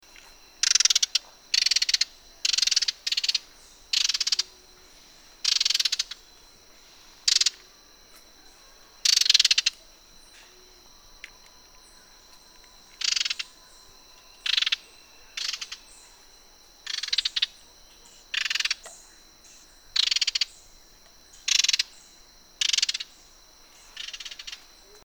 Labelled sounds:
White-breasted Wood Wren (Henicorhina leucosticta)
- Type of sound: call
- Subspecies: hauxwelli
- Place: Wildsumaco, 5km NW Guagua Sumaco, Napo, Ecuador
- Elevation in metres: 1300
- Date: 2011-01-26 09:45
- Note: natural vocalization; chatter call from a pair of birds